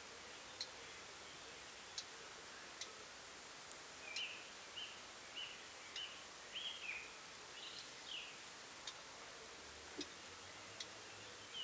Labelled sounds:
Marsh Warbler (Acrocephalus palustris)